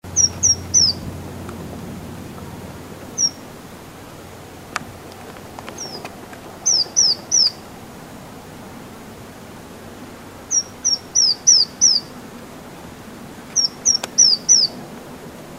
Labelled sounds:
Chestnut-rumped Thornbill (Acanthiza uropygialis)
- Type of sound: song
- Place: Hugh, Macdonnell Shire, Northern Territory, Australia
- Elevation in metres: 700
- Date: 2015-06-15 17:00